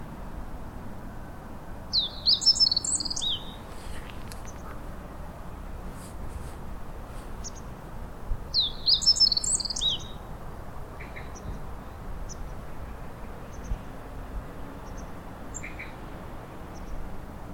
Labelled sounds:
Meadow Bunting (Emberiza cioides)
- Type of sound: dawn song
- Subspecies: weigoldi
- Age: adult
- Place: Cheju, Jeju-do, South Korea
- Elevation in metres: 160
- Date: 2024-03-14 06:56
- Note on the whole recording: Recorded with ZOOM H1 handy recorder. The male was sitting on the fence and singing. I did some noise correction